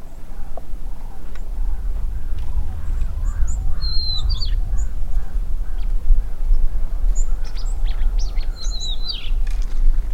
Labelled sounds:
White-crowned Sparrow (Zonotrichia leucophrys)